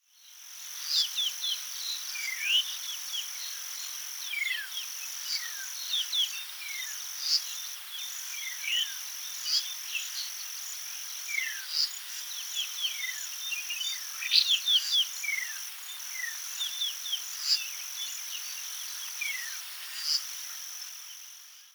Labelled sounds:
Jerdon's Bush Chat (Saxicola jerdoni)
- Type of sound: begging call
- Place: Muang Nan Highlands (Buffalo farm area), Luang Prabang, Laos
- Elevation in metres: 1700
- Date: 2022-05-01 09:20
- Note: Min. 1 juv. begging (soft grating call repeated every c. 3 seconds)